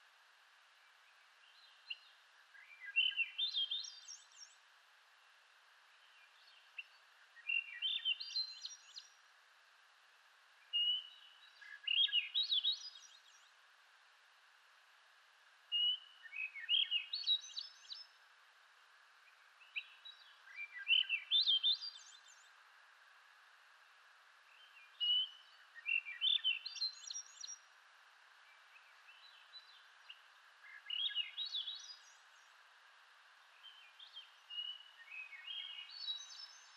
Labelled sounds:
Swainson's Thrush (Catharus ustulatus)